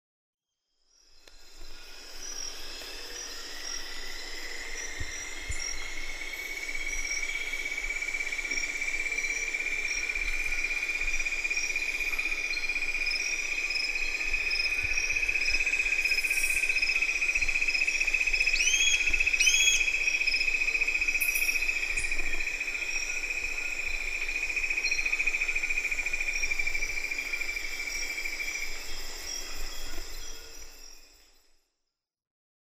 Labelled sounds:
Chestnut-winged Hookbill (Ancistrops strigilatus)
- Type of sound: song
- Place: Xapuri, Acre, Brazil
- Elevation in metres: 260
- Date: 2013-06-22 06:00